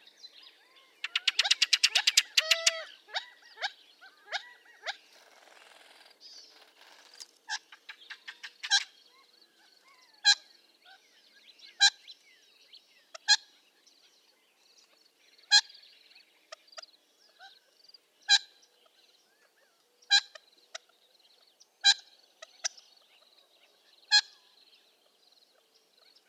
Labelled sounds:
Gambel's Quail (Callipepla gambelii)